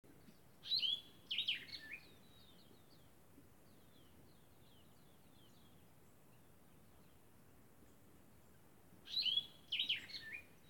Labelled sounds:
Sombre Greenbul (Andropadus importunus)
- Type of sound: call
- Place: Stellenbosch, Cape Winelands, Western Cape, South Africa
- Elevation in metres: 850
- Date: 2016-04-04 08:00
- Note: this call was recorded in Jonkershoek Nature Reserve along a river on 9 April 2016